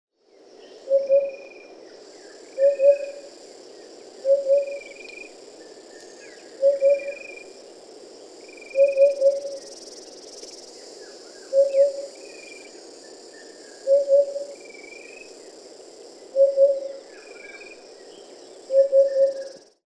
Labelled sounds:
African Hoopoe (Upupa africana)
- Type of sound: song
- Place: Nkoshya area, Luapula province, Zambia
- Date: 2016-09-20 15:00